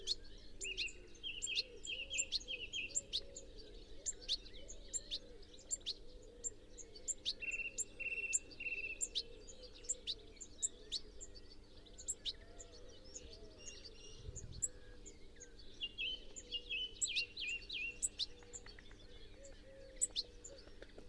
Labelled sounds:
European Goldfinch (Carduelis carduelis)
- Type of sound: call, flight call
- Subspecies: carduelis
- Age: adult
- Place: Ryedale District (near Helperthorpe), North Yorkshire, England, United Kingdom
- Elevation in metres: 80
- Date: 2023-05-29 05:34
- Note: Goldfinch call ... not edited ... background noise